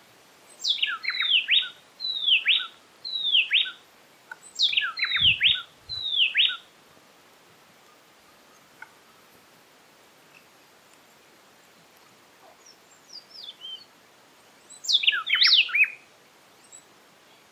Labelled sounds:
Moustached Wren (Pheugopedius genibarbis)
- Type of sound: song
- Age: adult
- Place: Itauçu, Fazenda Serrinha-Goiás, Brazil
- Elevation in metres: 850
- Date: 2022-07-07 9:16